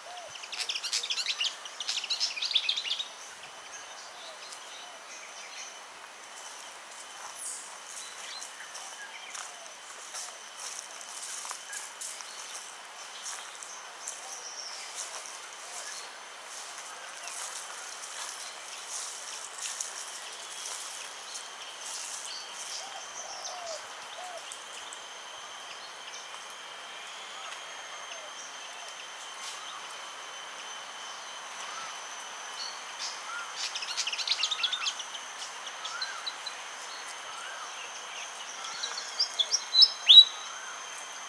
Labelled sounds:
Malaysian Pied Fantail (Rhipidura javanica)
- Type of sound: song